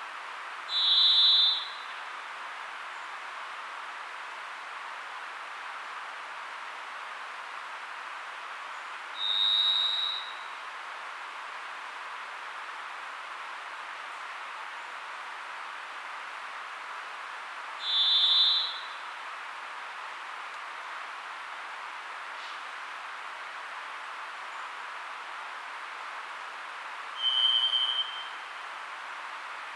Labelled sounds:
Varied Thrush (Ixoreus naevius)
- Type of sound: song